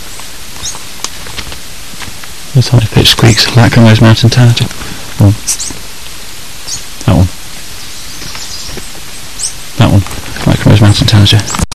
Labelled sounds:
Lacrimose Mountain Tanager (Anisognathus lacrymosus)
- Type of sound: call